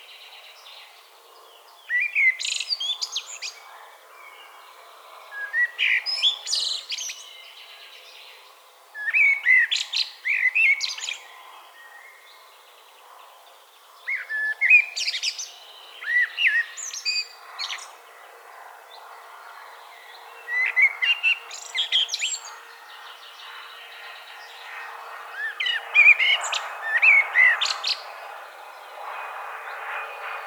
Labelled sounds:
Common Blackbird (Turdus merula)
- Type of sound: song